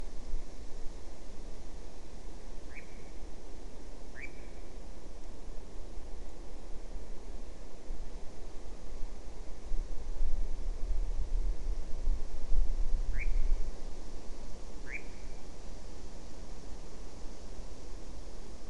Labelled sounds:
European Nightjar (Caprimulgus europaeus)
- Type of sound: flight call
- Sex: male
- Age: adult
- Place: Bishops Wood, near Chipnall, Shropshire/Staffordshire, England, United Kingdom
- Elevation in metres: 140
- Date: 2020-06-05 03:30